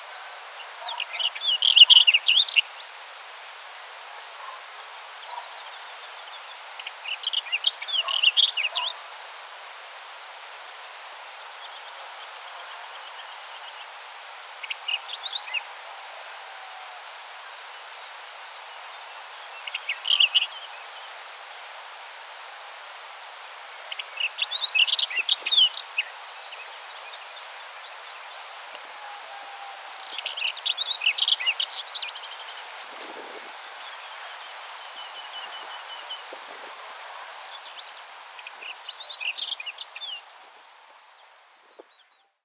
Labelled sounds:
Black Wheatear (Oenanthe leucura)
- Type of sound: song